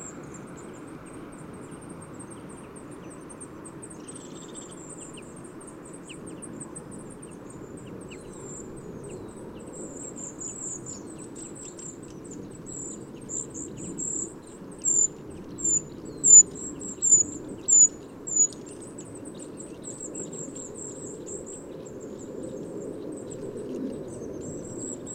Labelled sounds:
Goldcrest (Regulus regulus)